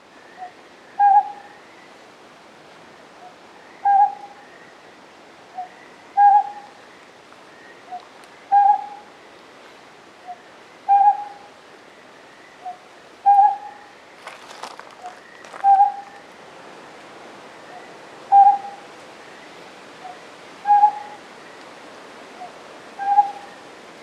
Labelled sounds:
Ryukyu Scops Owl (Otus elegans)
- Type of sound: song
- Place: Shizen Kansatsu No Mori, Amami, Kagoshima, Japan
- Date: 2018-05-16 20:09
- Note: Same individual as the other recording by me from same location, few minutes apart